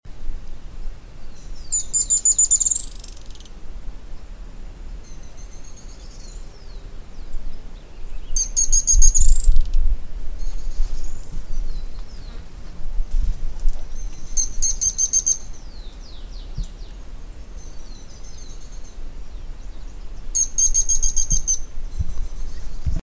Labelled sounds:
Striolated Tit-Spinetail (Leptasthenura striolata)
- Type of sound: song
- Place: Bom Jardim da Serra, Santa Catarina, Brazil
- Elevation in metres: 1400
- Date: 2009-11-23